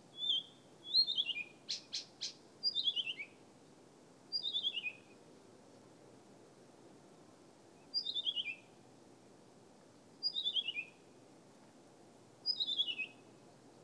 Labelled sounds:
Blyth's Reed Warbler (Acrocephalus dumetorum)
- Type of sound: song